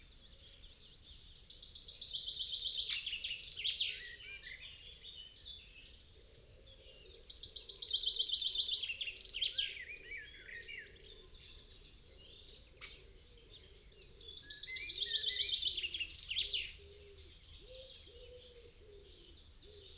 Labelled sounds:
Great Spotted Woodpecker (Dendrocopos major)
- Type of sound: call
- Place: Ryedale (near West Lutton), North Yorkshire, England, United Kingdom
- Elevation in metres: 100
- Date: 2010-04-25